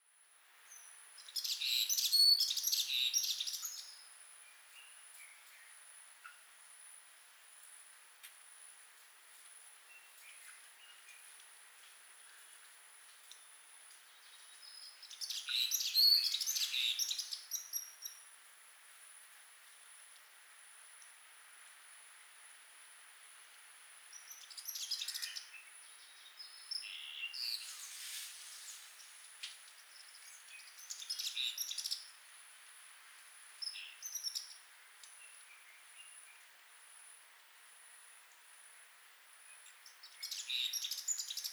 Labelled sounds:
Thick-billed Weaver (Amblyospiza albifrons)
- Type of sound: song
- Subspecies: unicolor
- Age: adult
- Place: Diani Beach, Kwale County, Kenya
- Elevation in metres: 10
- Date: 2020-01-26 11:30